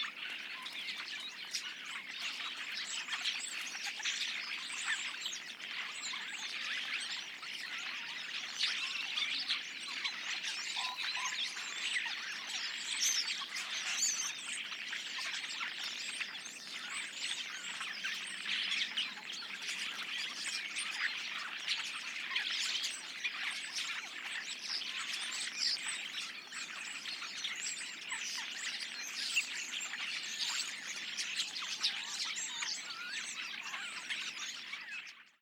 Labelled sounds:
Common Starling (Sturnus vulgaris)
- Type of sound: song